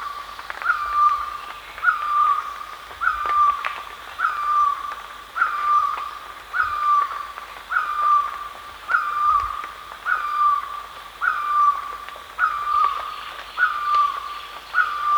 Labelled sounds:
Great Barbet (Psilopogon virens)
- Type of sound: song